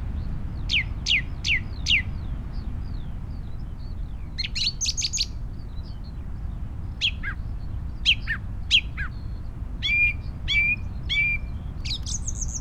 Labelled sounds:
Song Thrush (Turdus philomelos)
- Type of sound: song